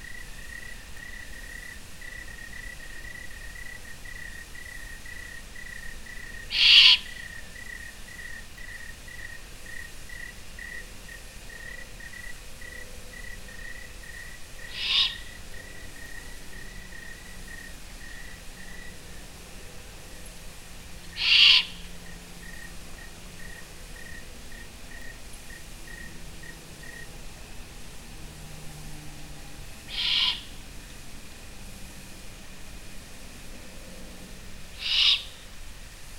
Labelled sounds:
Great Horned Owl (Bubo virginianus)
- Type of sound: call